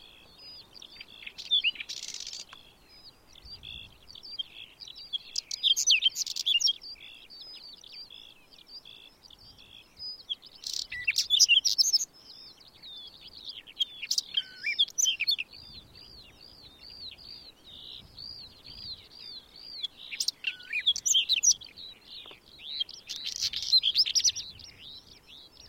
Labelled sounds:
Whinchat (Saxicola rubetra)
- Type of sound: song
- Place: Gmina Narewka (near Olchówka), hajnowski, podlaskie, Poland
- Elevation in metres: 150
- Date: 2019-05-05 12:00